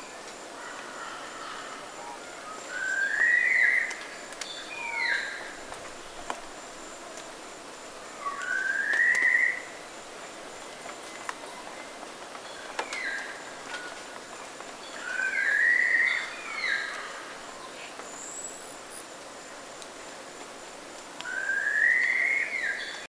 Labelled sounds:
Black-faced Pitta (Pitta anerythra)
- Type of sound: song